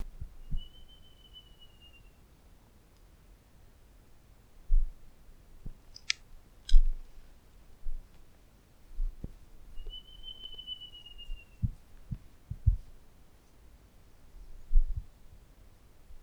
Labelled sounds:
Slaty-crowned Antpitta (Grallaricula nana)
- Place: Serrania de Las Baldias, San Felix, Antioquia, Colombia
- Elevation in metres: 3100
- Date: 2023-12-21 11:10